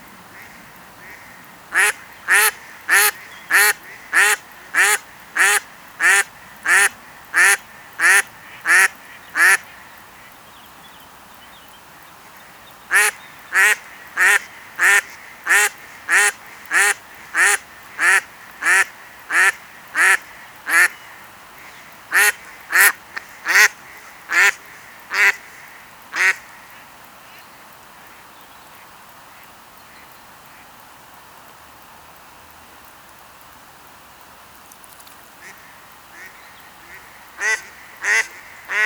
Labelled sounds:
Mallard (Anas platyrhynchos)